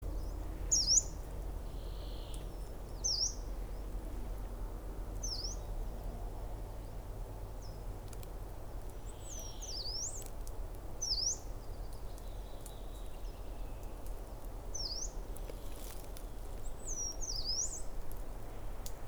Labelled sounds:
Yellow-browed Warbler (Phylloscopus inornatus)
- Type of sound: call, song
- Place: Purovsky District, Yamalo-Nenets Autonomous Okrug, Russian Federation
- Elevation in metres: 60
- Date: 2018-06-05 19:30